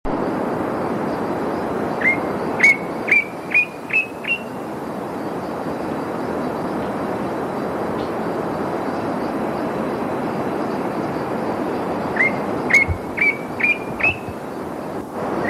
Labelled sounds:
Black Antbird (Cercomacroides serva)
- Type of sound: song
- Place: Manu Road below San Pedro, Peru
- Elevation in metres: 1100
- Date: 2003-11-11